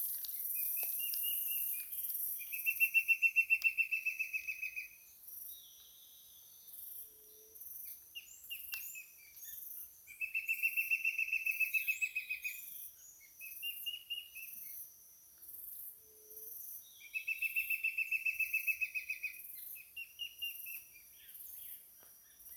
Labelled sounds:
East Amazonian Fire-eye (Pyriglena leuconota)
- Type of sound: song
- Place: San Juan del Oro District, Sandia Province, Puno, Peru
- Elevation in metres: 1500
- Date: 2021-10-10 10:10